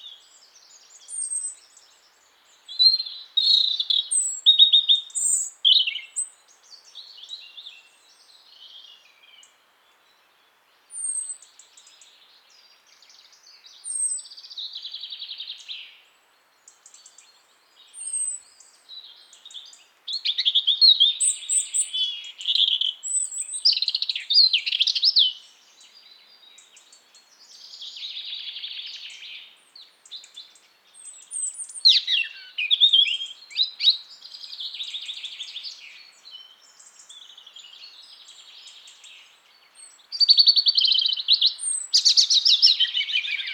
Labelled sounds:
European Robin (Erithacus rubecula)
- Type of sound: song